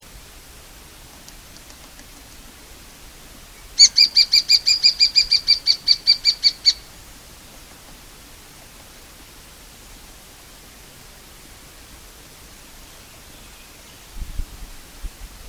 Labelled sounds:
Lesser Spotted Woodpecker (Dryobates minor)
- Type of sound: drumming, song
- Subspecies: buturlini
- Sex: male
- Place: Dabravata, Strelcha, Pazardzhik Province, Bulgaria
- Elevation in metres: 480
- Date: 2015-04-11 19:02